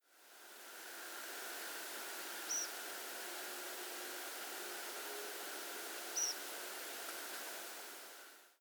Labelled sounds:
Tree Pipit (Anthus trivialis)
- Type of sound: flight call
- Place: Tychy Hetmańska (near Tychy), Tychy, śląskie, Poland
- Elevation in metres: 260
- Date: 2019-08-31 02:16
- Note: Nocturnal recording in the city, high pass filter 3000Hz 6 dB, ZOOM H1